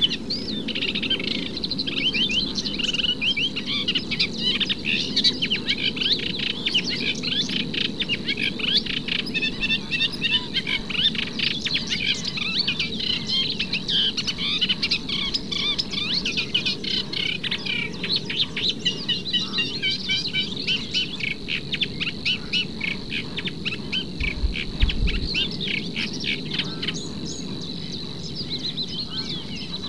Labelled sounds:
Eurasian Reed Warbler (Acrocephalus scirpaceus)
- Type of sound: song